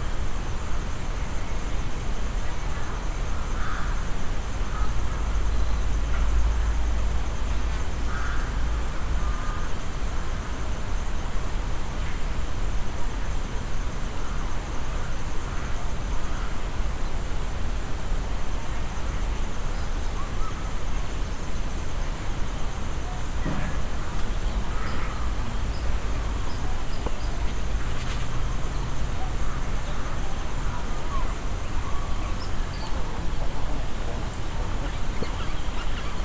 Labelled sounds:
Little Bee-eater (Merops pusillus)
- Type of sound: call